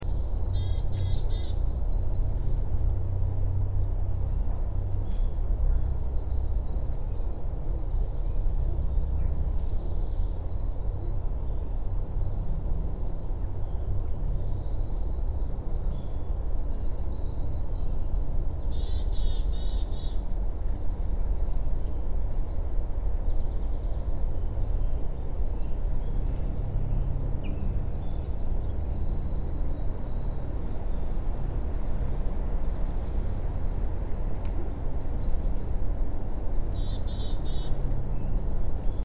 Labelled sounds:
Willow Tit (Poecile montanus)
- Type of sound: alarm call
- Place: Bagmere Nature Reserve, Cheshire, United Kingdom
- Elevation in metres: 70
- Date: 2018-03-21 10:30